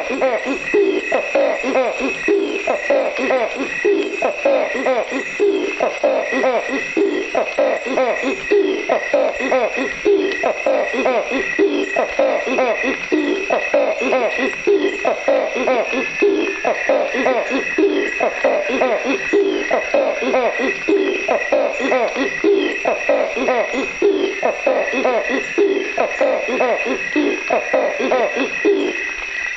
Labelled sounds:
Nkulengu Rail (Himantornis haematopus)
- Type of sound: call